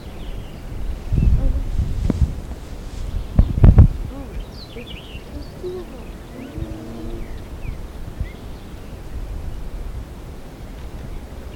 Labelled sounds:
White-eyed Vireo (Vireo griseus)
- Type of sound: song